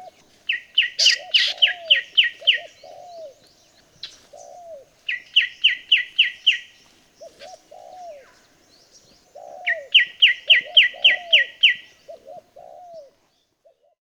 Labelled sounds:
Pin-striped Tit-Babbler (Mixornis gularis)
- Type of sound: song